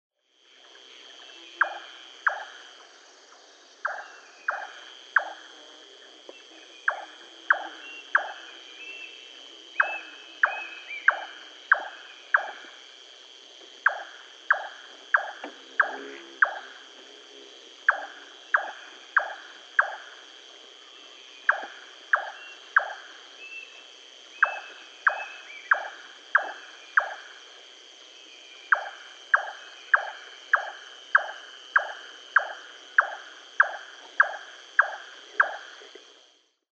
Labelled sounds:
Large-tailed Nightjar (Caprimulgus macrurus)
- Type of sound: song
- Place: Manas National Park, Assam, India
- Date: 2018-04-09 19:00